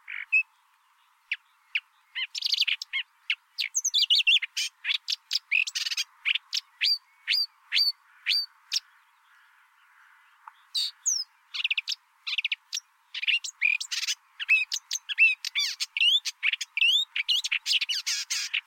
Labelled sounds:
Marsh Warbler (Acrocephalus palustris)
- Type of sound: song